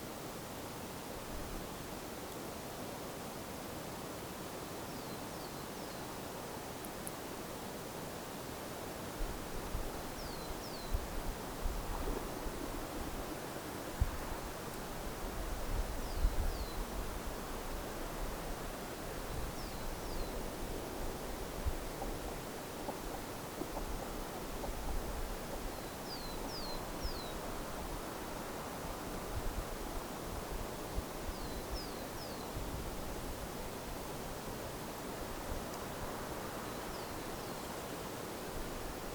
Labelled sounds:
Willow Tit (Poecile montanus)
- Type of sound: song